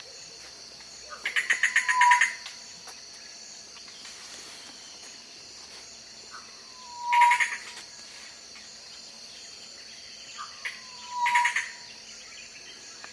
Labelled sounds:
Swamp Boubou (Laniarius bicolor)
- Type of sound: call
- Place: Ngamiland North, North West, Botswana
- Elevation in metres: 1000
- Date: 2014-12-29 05:30
- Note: Duet by a pair of these birds in a forest environment close to the Okavango river